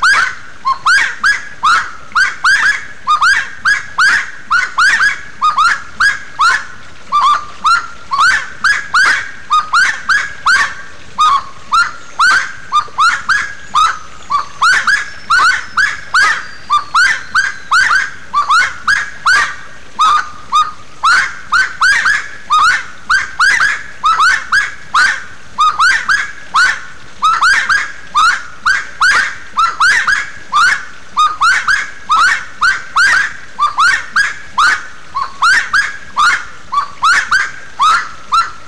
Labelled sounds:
Slaty-breasted Wood Rail (Aramides saracura)
- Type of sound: song